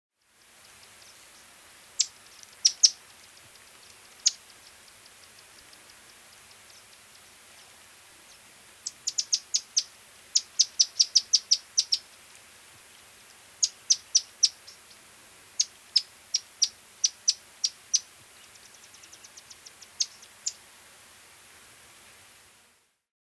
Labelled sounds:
Verdin (Auriparus flaviceps)
- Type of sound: call
- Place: Finney Lake, Calipatria, Imperial County, California, United States
- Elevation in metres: -50
- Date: 2018-01-31 14:50